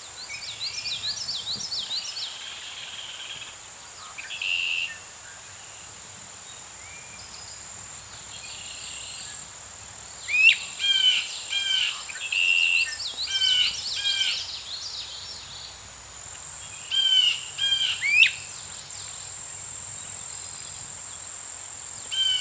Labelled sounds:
Great Crested Flycatcher (Myiarchus crinitus)
- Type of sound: call